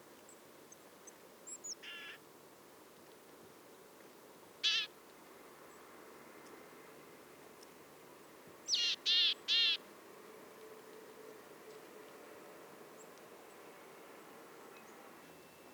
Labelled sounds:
Willow Tit (Poecile montanus)
- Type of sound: call